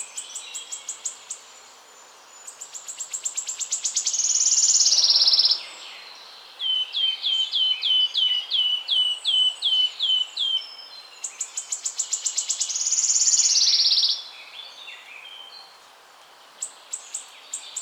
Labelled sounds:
Wood Warbler (Phylloscopus sibilatrix)
- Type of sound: song